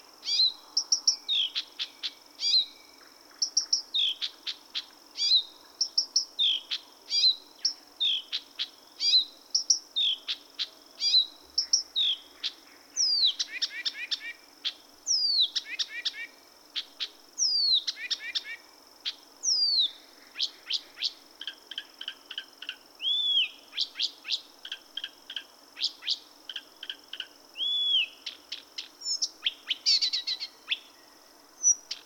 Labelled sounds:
Blyth's Reed Warbler (Acrocephalus dumetorum)